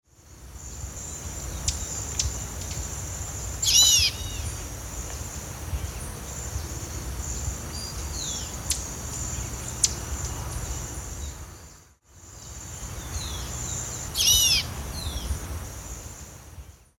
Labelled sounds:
Bay-headed Tanager (Tangara gyrola)
- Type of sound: call
- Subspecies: nupera
- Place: El Oro: upper Buenaventura reserve, Ecuador
- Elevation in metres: 900